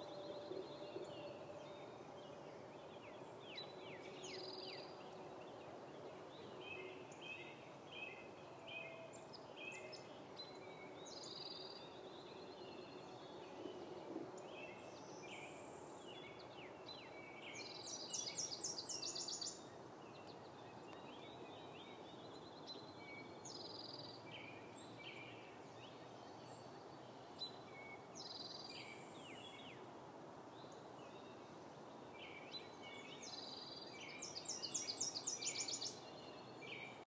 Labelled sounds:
Blue-winged Warbler (Vermivora cyanoptera)
- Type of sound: song